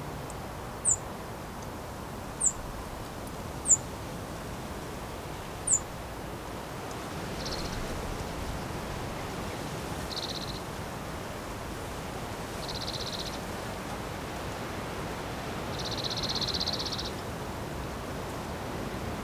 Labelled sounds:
Cirl Bunting (Emberiza cirlus)